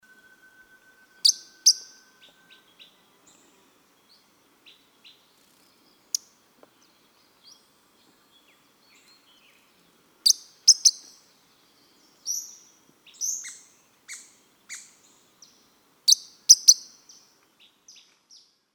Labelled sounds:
Yellow-lored Tody-Flycatcher (Todirostrum poliocephalum)
- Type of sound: call
- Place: Boa Nova, BA - wet forest, Brazil
- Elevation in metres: 825
- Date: 2001-11-07 09:28